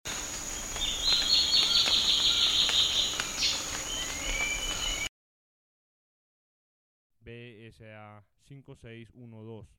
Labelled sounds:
Black-chinned Antbird (Hypocnemoides melanopogon)